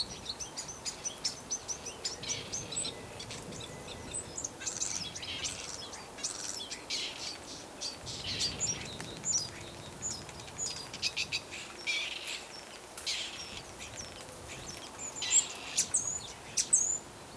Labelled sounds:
Common Starling (Sturnus vulgaris)